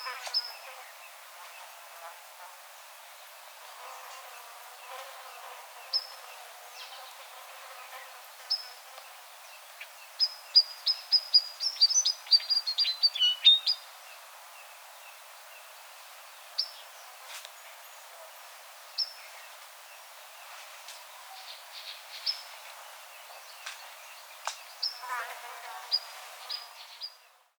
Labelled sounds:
Sharpe's Starling (Poeoptera sharpii)
- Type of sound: call
- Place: Gwassi Hills, Kenya
- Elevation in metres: 2100
- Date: 2017-03-27 08:00